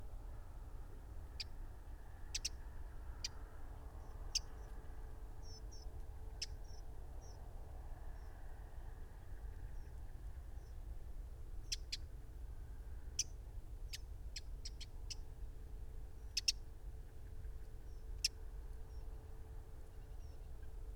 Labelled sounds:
Eurasian Wren (Troglodytes troglodytes)
- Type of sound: call, subsong
- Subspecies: troglodytes
- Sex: male
- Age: adult
- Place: Ryedale District (near Helperthorpe), North Yorkshire, England, United Kingdom
- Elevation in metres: 80
- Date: 2020-09-28 06:53
- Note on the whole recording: Wren call ... song ... dpa 4060s in parabolic to MixPre3 ... not edited ... background noise